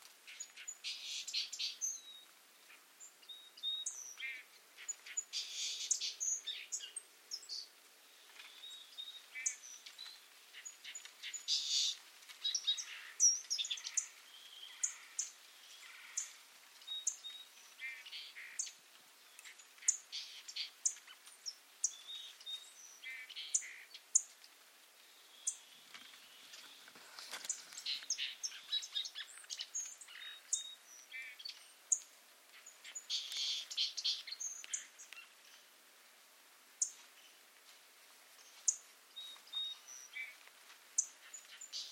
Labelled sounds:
Song Sparrow (Melospiza melodia)
- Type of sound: song
- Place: Bill Williams River NWR, Arizona, United States
- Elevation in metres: 150
- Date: 2014-02-13 09:20